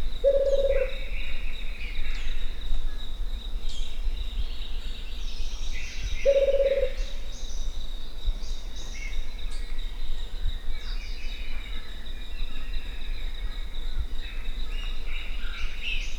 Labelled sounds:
Rufous-capped Motmot (Baryphthengus ruficapillus)
- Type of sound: song